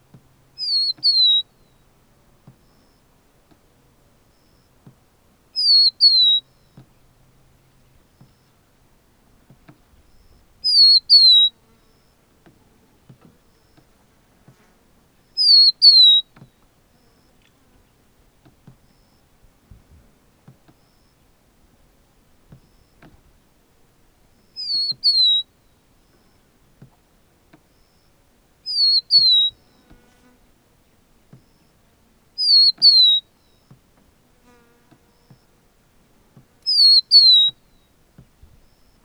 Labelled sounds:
Rufous-naped Lark (Mirafra africana)
- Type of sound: call